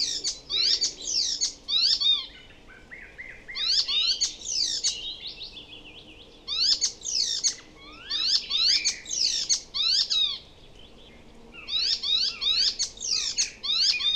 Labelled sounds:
Icterine Warbler (Hippolais icterina)
- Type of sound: song